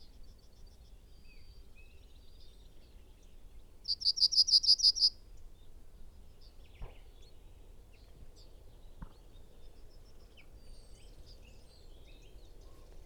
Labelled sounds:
Yellowhammer (Emberiza citrinella)
- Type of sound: song